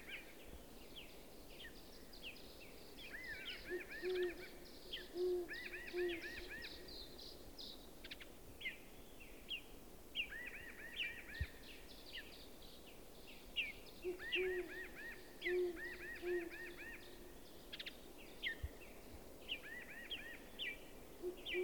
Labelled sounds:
Great Horned Owl (Bubo virginianus)
- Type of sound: song